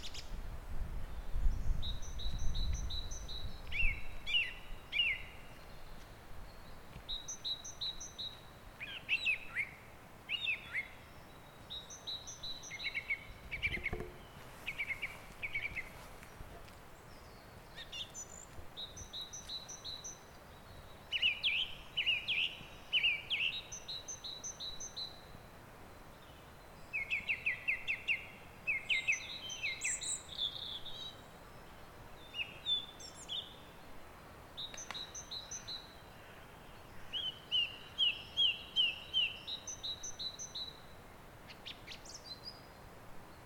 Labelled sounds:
Song Thrush (Turdus philomelos)
- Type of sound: song